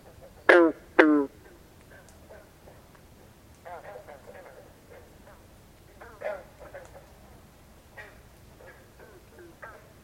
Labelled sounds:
Bronze Frog (Aquarana clamitans)
- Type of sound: advertisement call